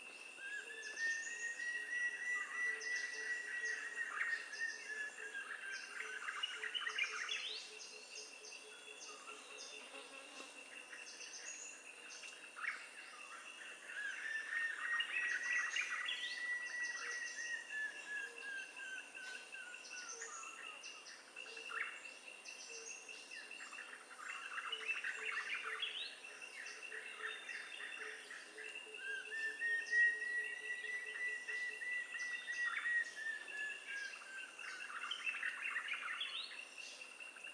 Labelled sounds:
Chocolate-backed Kingfisher (Halcyon badia)
- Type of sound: song
- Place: Ankwadum, Abuakwa South, Eastern Region, Ghana
- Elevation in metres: 420
- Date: 2023-01-10 08:00